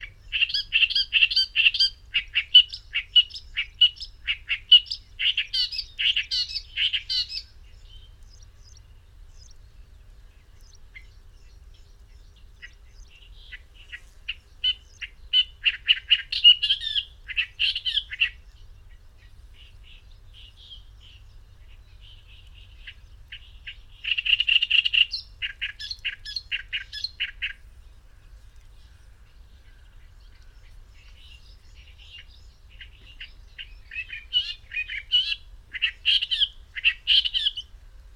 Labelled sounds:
Clamorous Reed Warbler (Acrocephalus stentoreus)
- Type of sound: song
- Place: En Hod East (near Ein Hod), Hadera, Haifa District, Israel
- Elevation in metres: 140
- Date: 2019-04-08 09:00